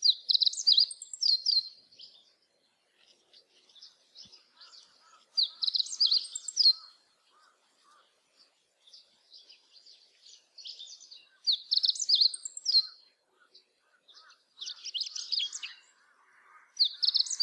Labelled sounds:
Meadow Bunting (Emberiza cioides)
- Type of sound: song